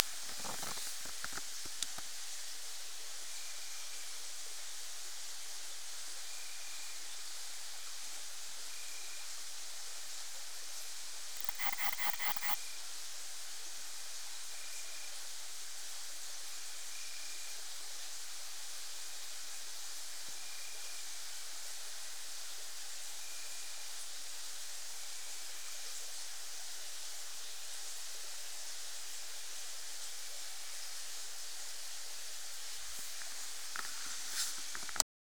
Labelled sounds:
Akarnanika Greek Bush-cricket (Parnassiana nigromarginata)
- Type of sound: calling song
- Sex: male
- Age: adult
- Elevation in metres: 1400
- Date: 2011-08-12
- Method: studio recording
- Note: original filename: PANI1103.wav, Dateireihenfolge 01,02,k1,03,04; Tier in großem Drosophilaglas, Mikro darüber; nachts